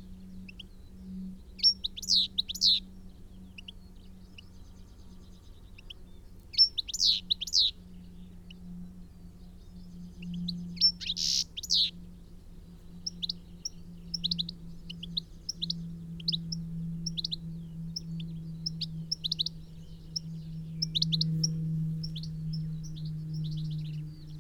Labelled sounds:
European Goldfinch (Carduelis carduelis)
- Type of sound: call